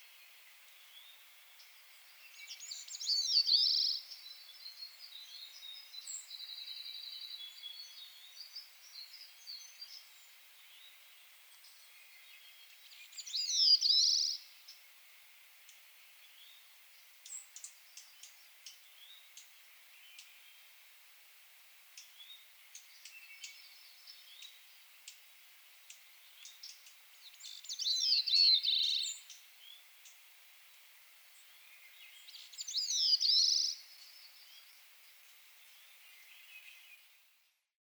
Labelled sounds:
Bicknell's Thrush (Catharus bicknelli)
- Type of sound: song